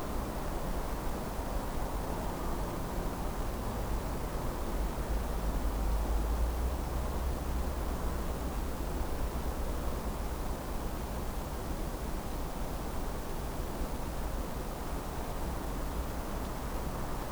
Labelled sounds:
Long-eared Owl (Asio otus)